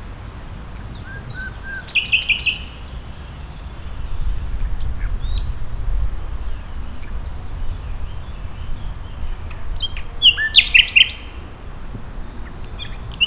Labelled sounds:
Common Nightingale (Luscinia megarhynchos)
- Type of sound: song